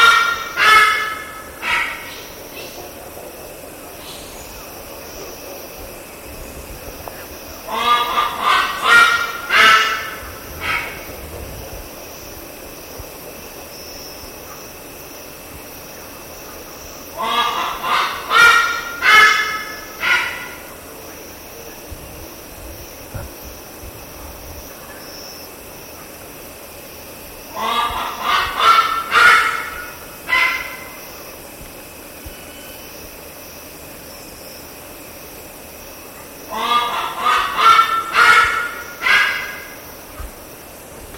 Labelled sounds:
Red-billed Brushturkey (Talegalla cuvieri)
- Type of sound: song